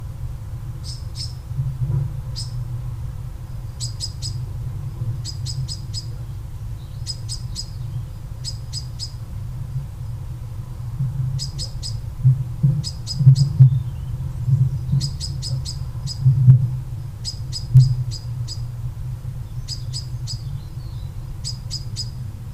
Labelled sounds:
Common Blackbird (Turdus merula)
- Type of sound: call
- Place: Roosendaal, Roosendaal, Noord-Brabant, Netherlands
- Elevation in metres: 10
- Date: 2020-11-14 17:17